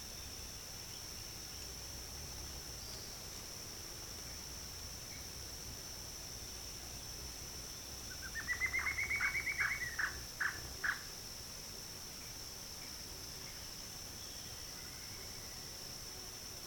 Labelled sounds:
Rusty-breasted Antpitta (Grallaricula ferrugineipectus)